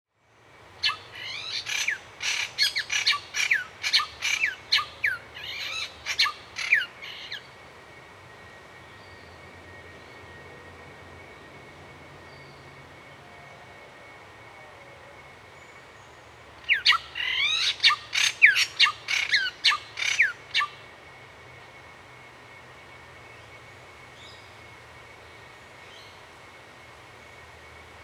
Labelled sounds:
Tooth-billed Bowerbird (Scenopoeetes dentirostris)
- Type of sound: song
- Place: Mount Hypipamee NP, Atherton Tableland Qld, Australia
- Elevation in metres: 1000
- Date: 2022-02-08 08:00